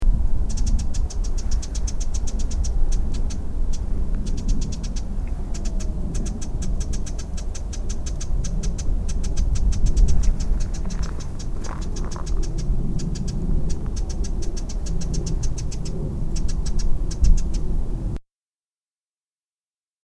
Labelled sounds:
Ruby-crowned Kinglet (Corthylio calendula)
- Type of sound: call
- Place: Mx, Distrito Federal, Xochimilco, Mexico
- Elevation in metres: 2300